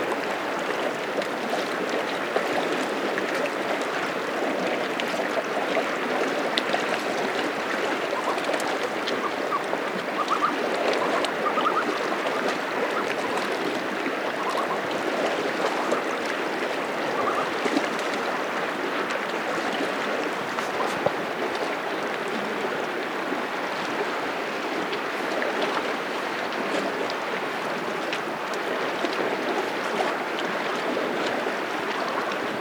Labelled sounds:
Common Eider (Somateria mollissima)